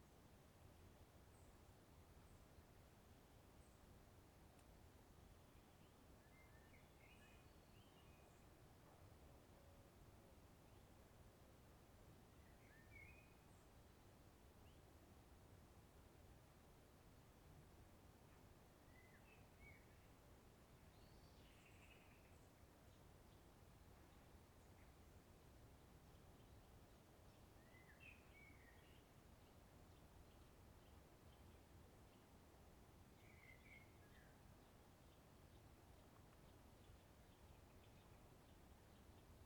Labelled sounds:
Common Chiffchaff (Phylloscopus collybita)